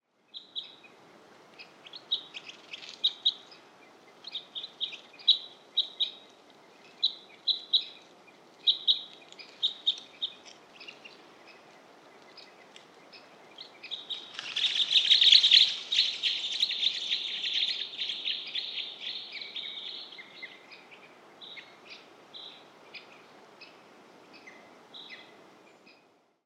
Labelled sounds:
Red Crossbill (Loxia curvirostra)
- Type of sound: flight call
- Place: Bäcksjön, Umeå, Västerbottens län, Sweden
- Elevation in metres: 70
- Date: 2024-01-30 08:30
- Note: SNR 57dB (ISO/ITU), Call type N4/C